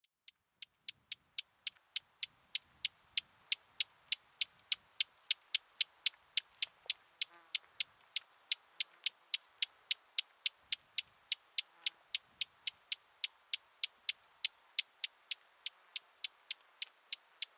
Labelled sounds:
Dusky Warbler (Phylloscopus fuscatus)
- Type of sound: alarm call, call
- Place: Bat-Ulzii, Övörkhangai, Mongolia
- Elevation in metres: 2500
- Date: 2019-07-18 15:30